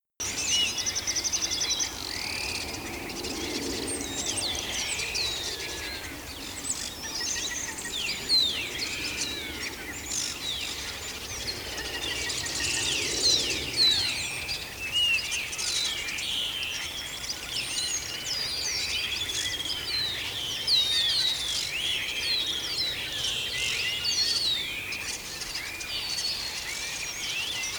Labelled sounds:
Spotless Starling (Sturnus unicolor)
- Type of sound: call, song
- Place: Santa Maria, Tavira, Faro, Portugal
- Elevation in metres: 10
- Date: 2018-12-12 16:58